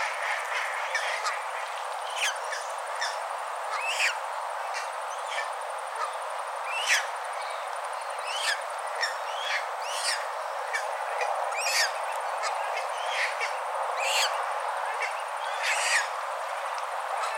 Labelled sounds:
Australasian Swamphen (Porphyrio melanotus)
- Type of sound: begging call